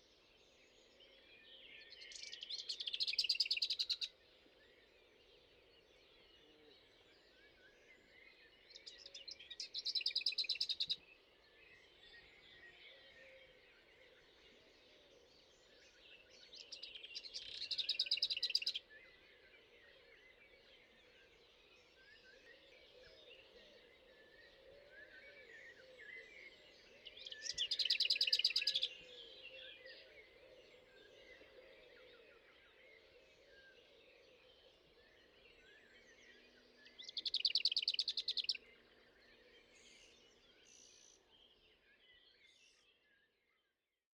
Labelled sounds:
Lesser Whitethroat (Curruca curruca)
- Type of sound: song